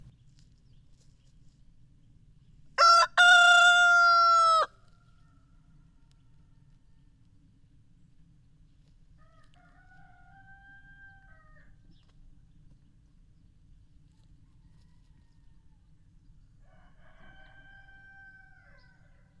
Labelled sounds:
Red Junglefowl (Gallus gallus)
- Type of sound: song
- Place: Ordizan, Hautes-Pyrénées, Occitanie, France
- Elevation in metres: 500
- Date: 2016-08-21 09:08